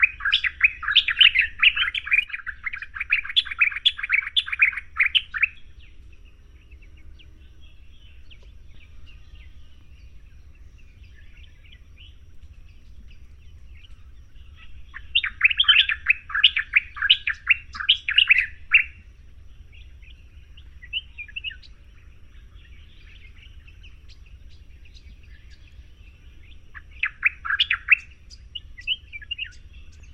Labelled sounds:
White-browed Bulbul (Pycnonotus luteolus)
- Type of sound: call
- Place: Succorro plateau, North Goa, Goa, India
- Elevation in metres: 20
- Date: 2009-02-20 07:00